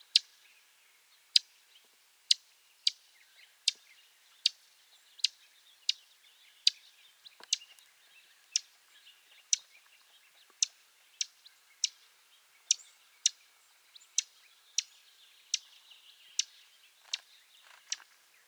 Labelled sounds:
Lincoln's Sparrow (Melospiza lincolnii)
- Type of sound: call